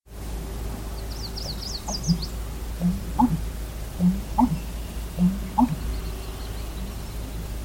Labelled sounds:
American Bittern (Botaurus lentiginosus)
- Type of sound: pump-er-lunk
- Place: Saint-Louis-de-Gonzague, Beauharnois-Salaberry Regional County Municipality, Quebec, Canada
- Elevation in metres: 40
- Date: 2013-05-06 16:53